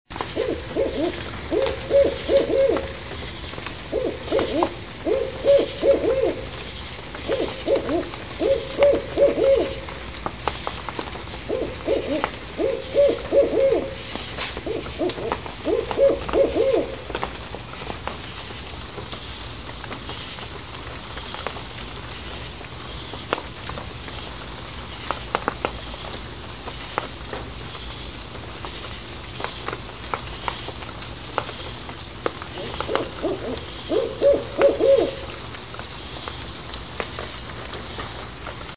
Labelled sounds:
Barred Owl (Strix varia)
- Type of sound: call
- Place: Tallahassee, Leon County, Florida, United States
- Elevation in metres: 60
- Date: 2018-08-07 01:30